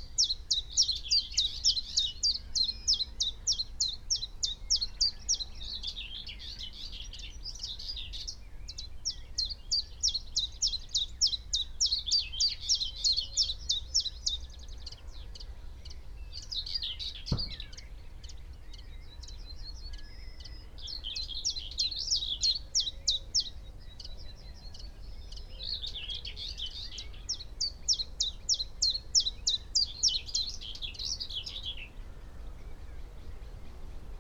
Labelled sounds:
Common Chiffchaff (Phylloscopus collybita)